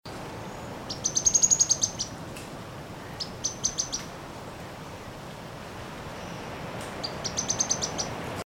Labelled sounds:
Plain Xenops (Xenops minutus)
- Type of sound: call
- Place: Morrillo, Azuero, Panama
- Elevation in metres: 1
- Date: 2011-06-22
- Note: In mangroves. Surf noise